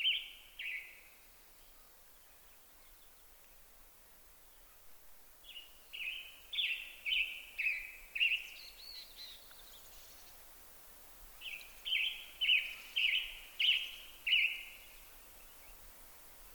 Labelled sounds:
Western Tanager (Piranga ludoviciana)
- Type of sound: song